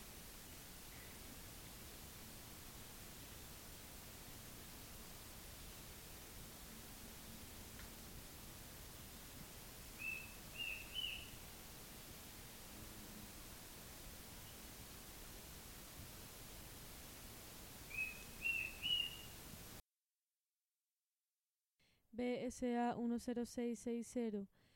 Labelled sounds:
Cundinamarca Antpitta (Grallaria kaestneri)
- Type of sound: song